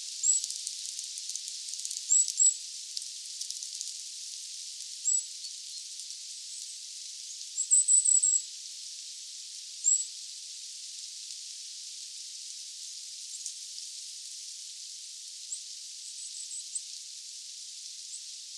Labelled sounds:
Goldcrest (Regulus regulus)
- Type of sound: call